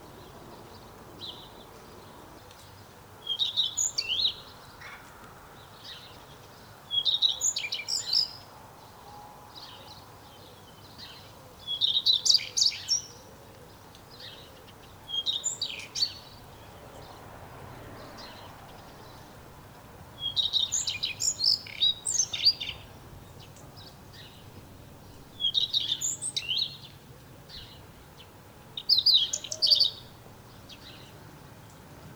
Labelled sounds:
Common Redstart (Phoenicurus phoenicurus)
- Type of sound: song